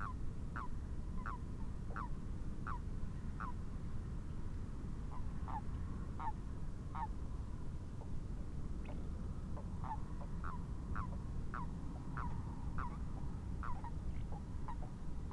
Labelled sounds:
Common Toad (Bufo bufo)
- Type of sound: advertisement call